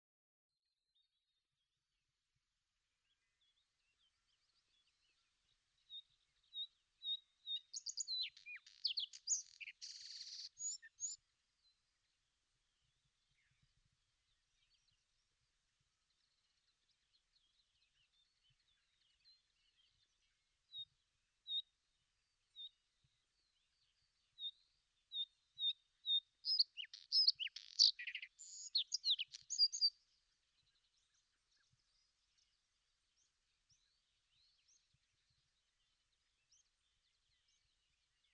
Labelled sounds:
Bluethroat (Luscinia svecica)
- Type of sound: song
- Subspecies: azuricollis
- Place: El Puerto, Somiedo, Asturies, Spain
- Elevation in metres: 1500
- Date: 2021-04-22 09:30